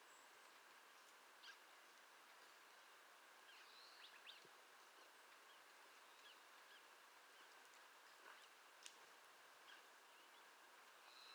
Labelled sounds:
Curve-billed Thrasher (Toxostoma curvirostre)